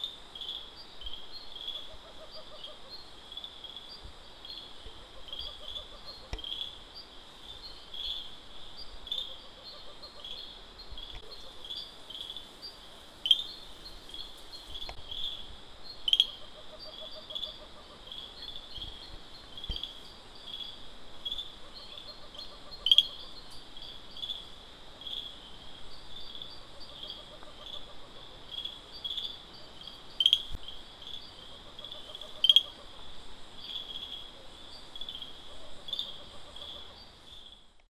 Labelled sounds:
Koepcke's Screech Owl (Megascops koepckeae)